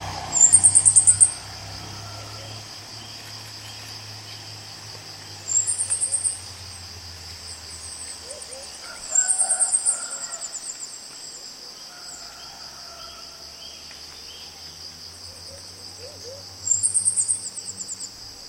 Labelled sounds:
Grey-sided Flowerpecker (Dicaeum celebicum)
- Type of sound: call, song
- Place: Tapakolintang, Sulawesi (near Kotamobagu/Dumoge Bone), Indonesia
- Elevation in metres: 200
- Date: 2014-09-15 09:00